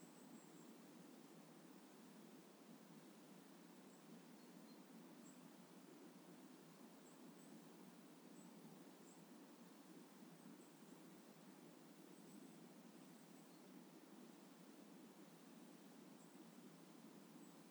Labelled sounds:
Goldcrest (Regulus regulus)
- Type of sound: call